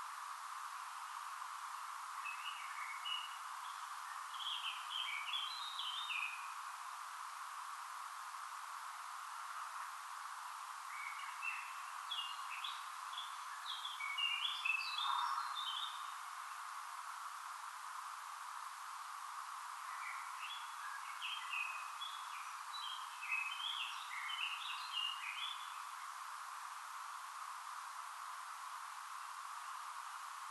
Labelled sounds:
Eurasian Blackcap (Sylvia atricapilla)
- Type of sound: song